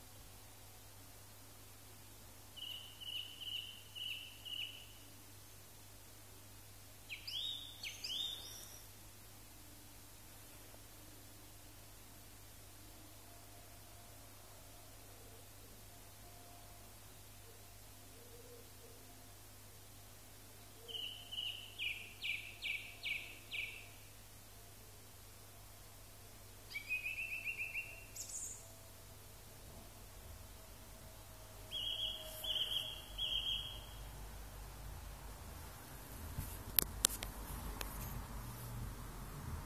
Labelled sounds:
Song Thrush (Turdus philomelos)
- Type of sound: song